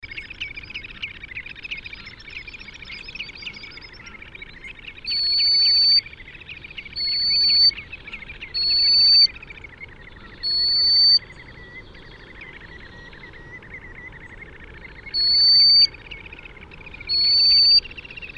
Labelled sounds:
Common Sandpiper (Actitis hypoleucos)
- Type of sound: call, flight call, song
- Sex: female, male
- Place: Dervaig, Argyll and Bute, Scotland, United Kingdom
- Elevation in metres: 0
- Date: 2008-04-22 06:26
- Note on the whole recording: Common sandpiper soundscape ... parabolic ... pair of redshank in cop